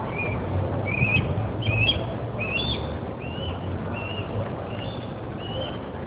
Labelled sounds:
Harris's Hawk (Parabuteo unicinctus)
- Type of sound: flight call
- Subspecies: unicinctus
- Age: juvenile
- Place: Campo de São Bento, Niterói, Rio de Janeiro, Brazil
- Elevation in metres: 20
- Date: 2018-07-07 10:30
- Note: Urban park